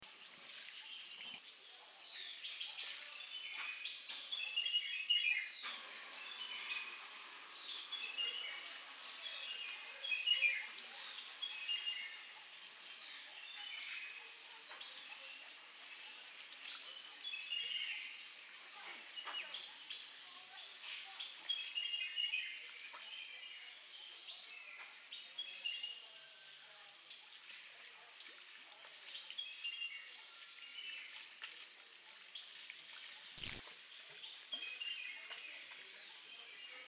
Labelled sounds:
Malabar Whistling Thrush (Myophonus horsfieldii)
- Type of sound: call
- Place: Nr Olive Brook Hotel, Munnar, India
- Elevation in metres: 1600
- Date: 2016-02-03 18:23